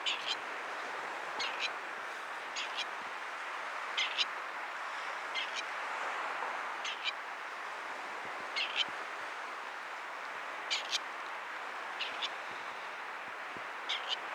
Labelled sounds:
Grey Partridge (Perdix perdix)
- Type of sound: call
- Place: Gedser Odde, Gedser Point, most southern point of Scandinavia, Denmark
- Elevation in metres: 8
- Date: 2014-04-17 05:20
- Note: The species is possible extinct from the area but hunters have re-introduced the species (though not sure if it is the same subspecies - likely not). The call as I have understood is part of or very like the song so not sure what to put here (call or song)